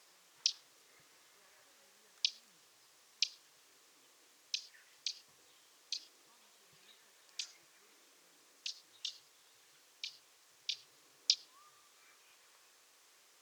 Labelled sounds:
Dusky Warbler (Phylloscopus fuscatus)
- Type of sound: call
- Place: Chandmani, Khovd, Mongolia
- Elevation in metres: 3000
- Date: 2022-08-30 14:00